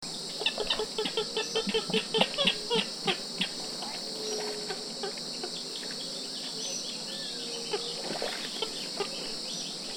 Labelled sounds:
Purple Gallinule (Porphyrio martinica)
- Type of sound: call
- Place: Anhembi, São Paulo, Brazil
- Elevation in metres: 460
- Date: 2016-12-18 06:00
- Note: FCF01878 - Fonoteca Casa da Floresta